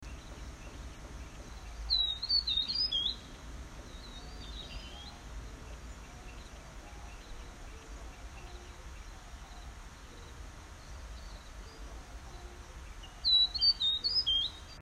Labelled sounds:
Huet's Fulvetta (Alcippe hueti)
- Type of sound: song
- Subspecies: hueti
- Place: Hezhou, Guangxi, China
- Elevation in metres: 190
- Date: 2020-04-08 16:30